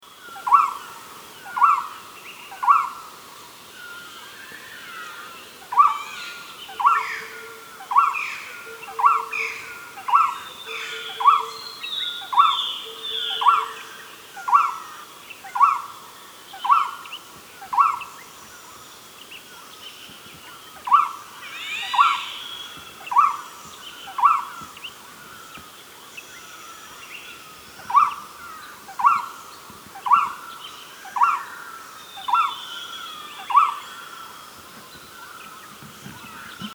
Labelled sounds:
Golden-throated Barbet (Psilopogon franklinii)
- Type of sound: call
- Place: Lama Camp, near Eaglenest WLS, Arunachal Pradesh, India
- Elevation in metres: 2400
- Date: 2019-04-22 16:00